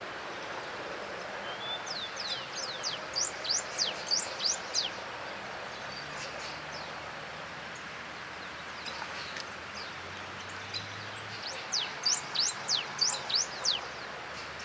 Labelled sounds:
Black-and-rufous Warbling Finch (Poospiza nigrorufa)
- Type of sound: song
- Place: Iomerê, Iomerê, Santa Catarina, Brazil
- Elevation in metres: 850
- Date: 2014-09-11 08:30